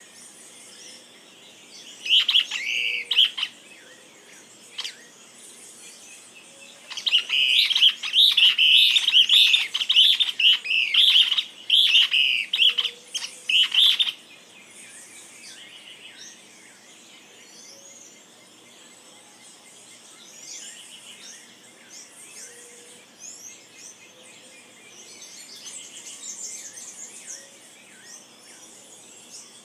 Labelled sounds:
Yellow-bellied Elaenia (Elaenia flavogaster)
- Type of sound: call
- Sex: female, male
- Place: near Arnos Vale, Western Tobago, Trinidad & Tobago
- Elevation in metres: 30
- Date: 2013-05-10 05:30
- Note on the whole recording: calls from pair